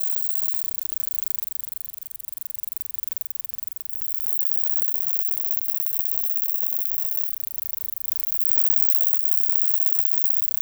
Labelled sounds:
Eurasian meadow katydid (Conocephalus dorsalis)
- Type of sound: calling song